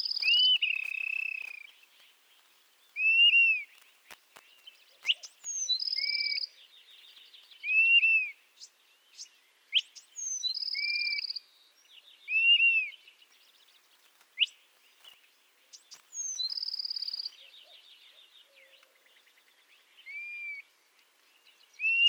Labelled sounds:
Dusky-capped Flycatcher (Myiarchus tuberculifer)
- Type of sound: dawn song